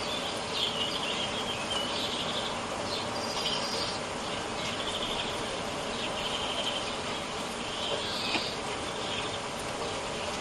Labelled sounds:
Song Thrush (Turdus philomelos)
- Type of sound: song